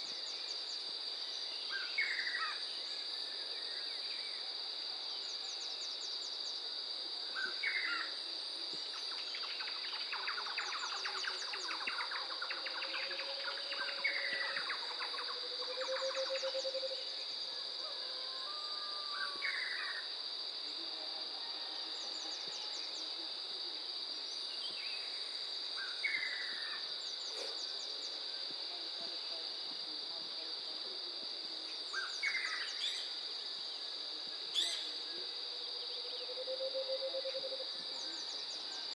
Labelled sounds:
Scaled Antpitta (Grallaria guatimalensis)
- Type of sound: song